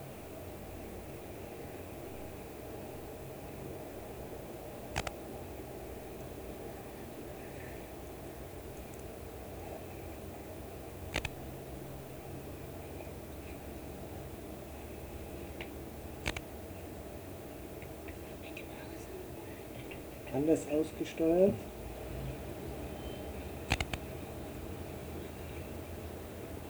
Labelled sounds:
Poecilimon bilgeri
- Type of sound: calling song